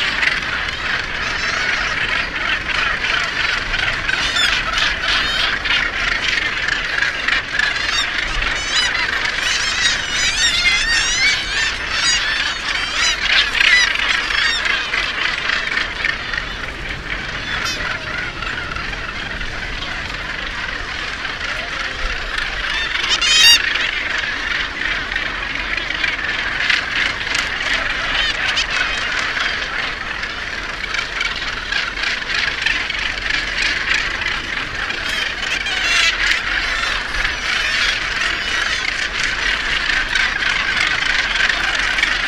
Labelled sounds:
Northern Gannet (Morus bassanus)